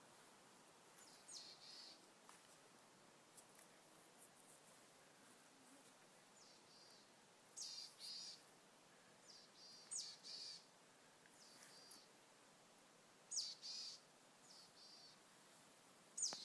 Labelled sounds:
Boreal Chickadee (Poecile hudsonicus)
- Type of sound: call
- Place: Bonners Ferry, Boundary County, Idaho, United States
- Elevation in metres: 1800
- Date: 2014-07-05 08:00